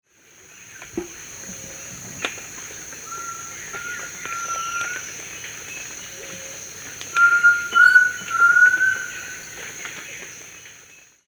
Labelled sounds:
Undulated Tinamou (Crypturellus undulatus)
- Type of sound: song
- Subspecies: yapura
- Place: Sucumbíos: 'Sacha Lodge', n bank Río Napo, Ecuador
- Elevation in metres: 230
- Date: 1995-07-15 06:30